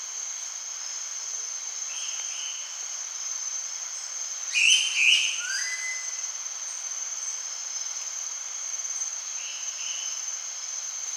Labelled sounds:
Piping Crow (Corvus typicus)
- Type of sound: call